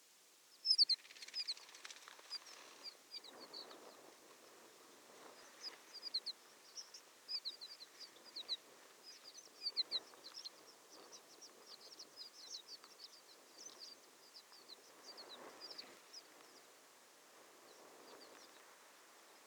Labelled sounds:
Horned Lark (Eremophila alpestris)
- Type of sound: call, flight call
- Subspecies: brandti
- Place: Chandmani, Khovd, Mongolia
- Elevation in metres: 3000
- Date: 2022-08-27 10:00